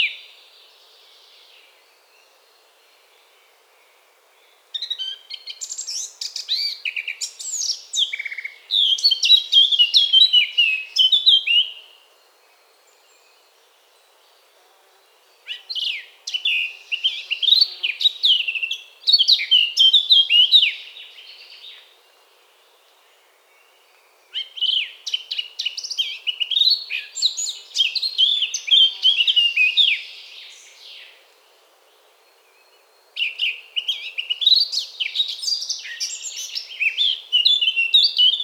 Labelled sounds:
Eurasian Blackcap (Sylvia atricapilla)
- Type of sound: song